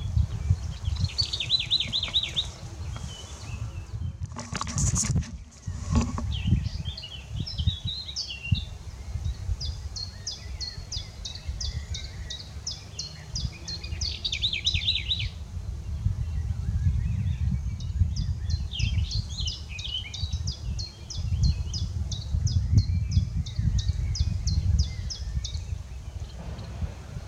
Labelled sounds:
Lesser Whitethroat (Curruca curruca)